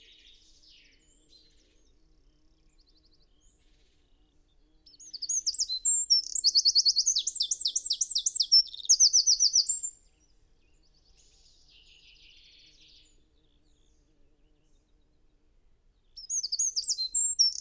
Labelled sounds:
Eurasian Wren (Troglodytes troglodytes)
- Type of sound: song